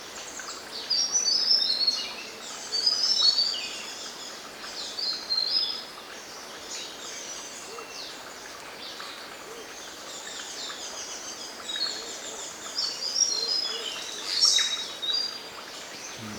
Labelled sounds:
Arafura Fantail (Rhipidura dryas)
- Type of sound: call
- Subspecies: semicollaris
- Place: Hutan Nostalgia, Alor Island, Indonesia
- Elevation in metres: 40
- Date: 2012-08-08 08:00